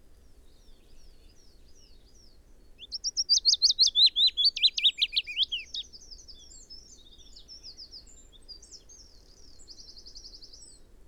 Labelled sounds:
Willow Warbler (Phylloscopus trochilus)
- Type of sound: song